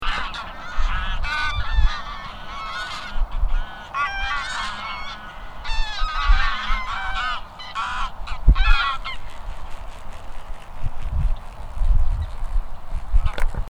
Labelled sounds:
Greylag Goose (Anser anser)
- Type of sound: flight call
- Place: Great Britain (near Stretton), Rutland, England, United Kingdom
- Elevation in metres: 80
- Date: 2020-01-19 12:00
- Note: Calls from flock flying into feeding area; also some wing-beats